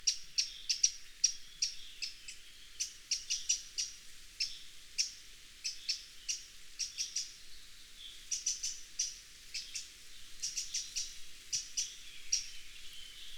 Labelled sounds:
Eurasian Wren (Troglodytes troglodytes)
- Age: juvenile
- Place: San Severino lucano, Provincia di Potenza, Basilicata, Italy
- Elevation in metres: 1500
- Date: 2017-06-18 11:00
- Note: Juvenile recalling adults to have food